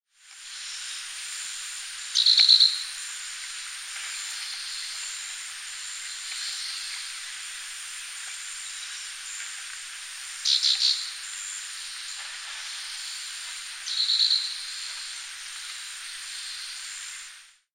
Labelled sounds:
Rufous-bellied Euphonia (Euphonia rufiventris)
- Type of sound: call
- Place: Rio Grande area, Bolivar, Venezuela
- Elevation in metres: 100
- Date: 1994-06-30
- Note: ID certainty 100%. (Archiv. tape 11 side A track 7 seq. A)